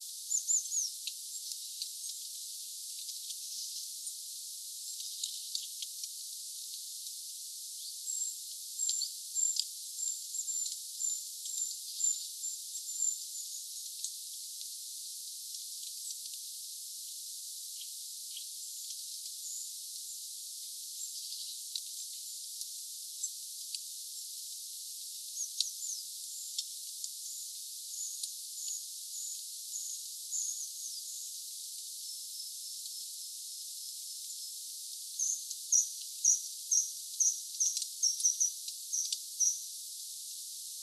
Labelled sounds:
Eurasian Treecreeper (Certhia familiaris)
- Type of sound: call
- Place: Siebentischwald, Augsburg, Bavarian Swabia, Bavaria, Germany
- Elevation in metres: 500
- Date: 2014-09-24